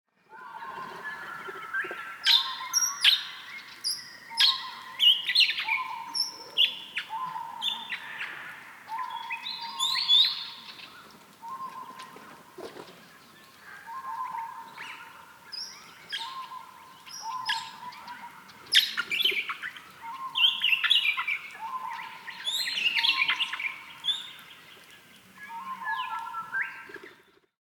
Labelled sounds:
Red-rumped Parrot (Psephotus haematonotus)
- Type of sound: call, song
- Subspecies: haematonotus
- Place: The Pilliga, New South Wales, Australia
- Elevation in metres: 320
- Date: 2020-06-27 09:00